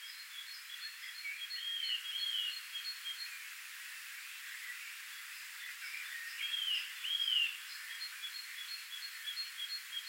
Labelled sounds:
Eurasian Nuthatch (Sitta europaea)
- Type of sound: song